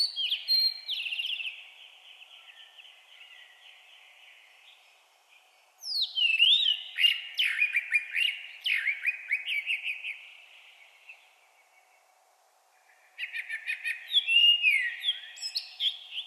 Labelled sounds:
Chinese Blackbird (Turdus mandarinus)